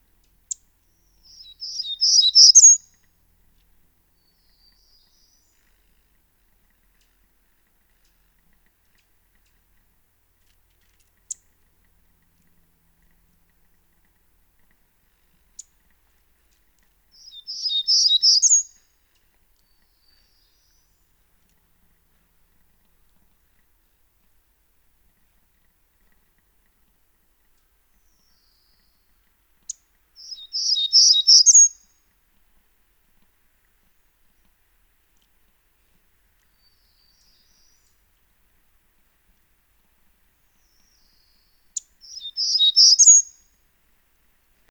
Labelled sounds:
Townsend's Warbler (Setophaga townsendi)